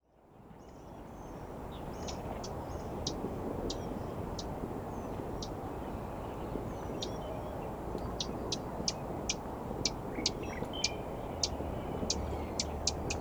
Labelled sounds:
Dusky Warbler (Phylloscopus fuscatus)
- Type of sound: call
- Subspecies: fuscatus
- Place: Dadian Lake, Shanghai, China
- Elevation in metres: 0
- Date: 2024-02-10 07:21